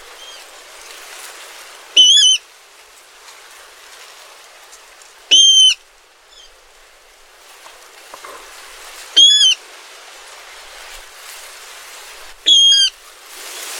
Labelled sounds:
Water Rail (Rallus aquaticus)
- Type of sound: call